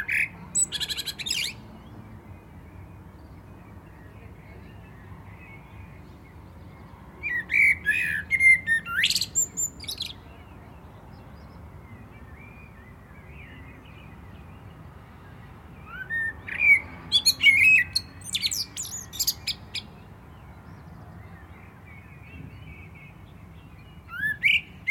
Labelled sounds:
Common Blackbird (Turdus merula)
- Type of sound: song